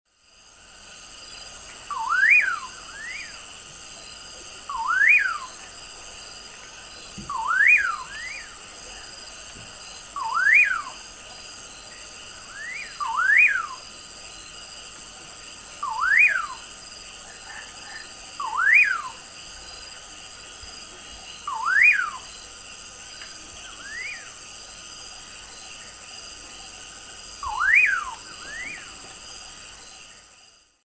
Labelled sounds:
Pauraque (Nyctidromus albicollis)
- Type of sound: song
- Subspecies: albicollis
- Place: Orellana: Laguna Añangu ('Napo Wildlife Center'), s-bank Río Napo, Ecuador
- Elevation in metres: 230